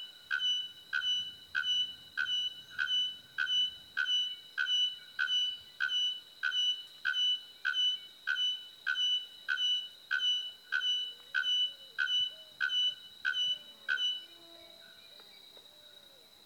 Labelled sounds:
Bare-throated Bellbird (Procnias nudicollis)
- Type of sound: song